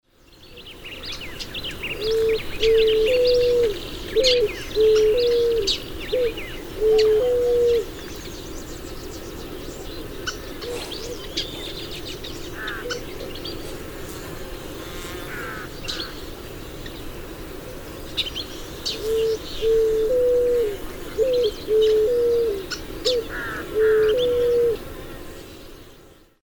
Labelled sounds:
West Peruvian Dove (Zenaida meloda)
- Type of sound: song
- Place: Guayas: "Ecuasal", near Salinas, Santa Elena Peninsula, Ecuador
- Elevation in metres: 10